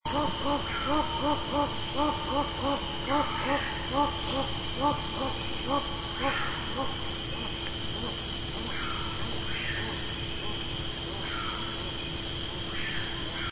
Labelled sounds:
Rufescent Tiger Heron (Tigrisoma lineatum)
- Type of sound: song
- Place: Sirinhaém, Sirinhaém, Pernambuco, Brazil
- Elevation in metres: 40
- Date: 2007-10-14 18:00